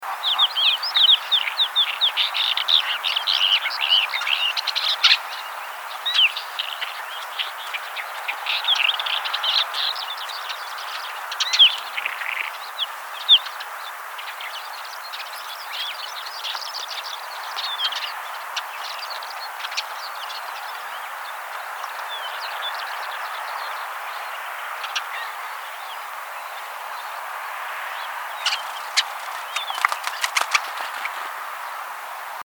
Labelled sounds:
Isabelline Wheatear (Oenanthe isabellina)
- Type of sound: song
- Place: Ogii Nuur, Mongolia
- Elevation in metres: 1300
- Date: 2017-06-03 05:54